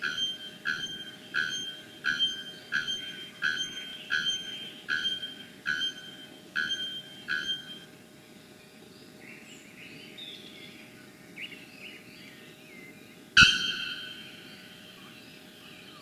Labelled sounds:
Bare-throated Bellbird (Procnias nudicollis)
- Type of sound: call